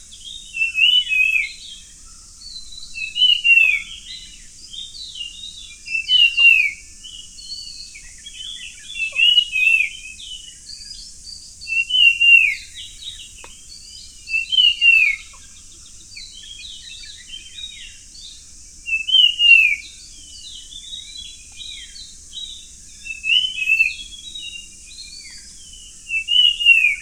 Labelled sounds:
Puff-throated Babbler (Pellorneum ruficeps)
- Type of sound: song